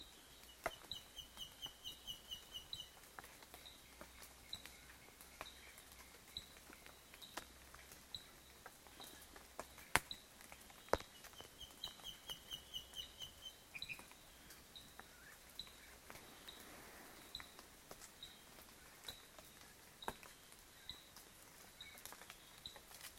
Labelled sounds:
Rufous-breasted Antpitta (Grallaricula leymebambae)
- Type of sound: song
- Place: Trocha Mono, Reserva Abra Patricia-Alto Nieva, Amazonas, Peru
- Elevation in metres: 2310
- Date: 2011-06-15 07:42
- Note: After playback. Distance to mic. 10m, 2m above ground, presumd male of pair seen down to 3m